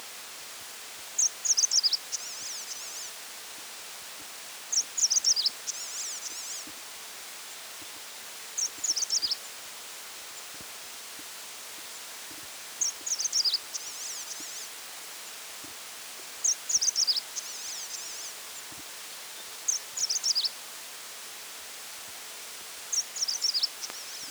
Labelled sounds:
Grey-sided Bush Warbler (Cettia brunnifrons)
- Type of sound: song
- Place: Darjeeling (near Singalila Forest), West Bengal, India
- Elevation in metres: 3100
- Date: 1989-05-19 07:55
- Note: Open slope above the village, in dense fog, at Kalipokhari